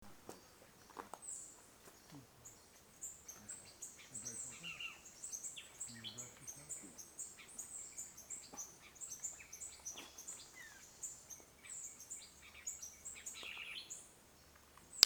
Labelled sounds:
Jamaican Euphonia (Euphonia jamaica)
- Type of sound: song
- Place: Ecclesdown Road, Portland Parish, Jamaica
- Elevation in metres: 150
- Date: 2015-01-15 09:00
- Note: Secondary forest near road